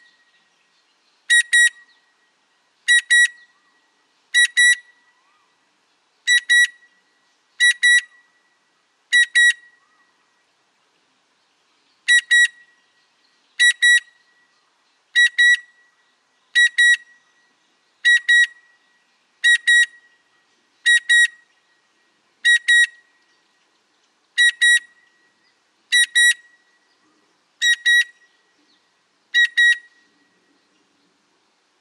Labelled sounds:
Chestnut-winged Cuckoo (Clamator coromandus)